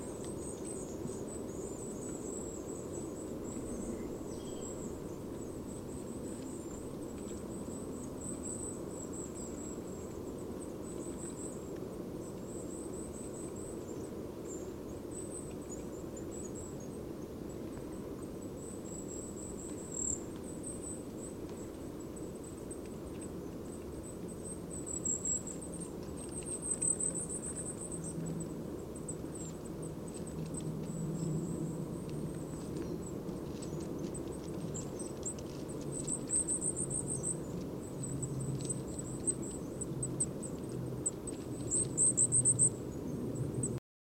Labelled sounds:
Common Firecrest (Regulus ignicapilla)
- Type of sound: call